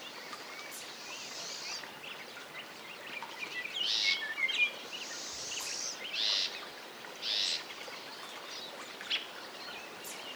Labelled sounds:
Scott's Oriole (Icterus parisorum)